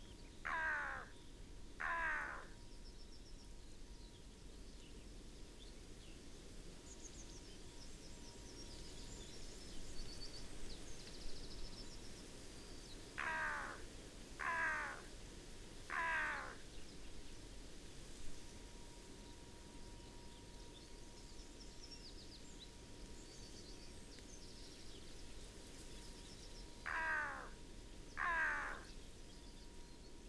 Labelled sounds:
Carrion Crow (Corvus corone)
- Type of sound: call